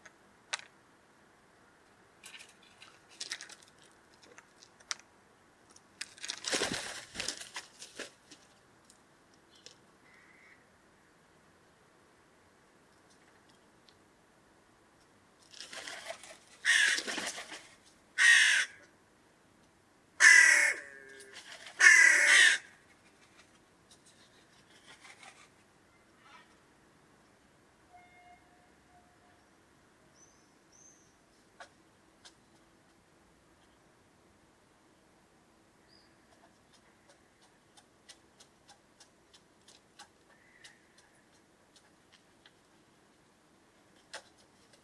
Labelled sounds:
Hooded Crow (Corvus cornix)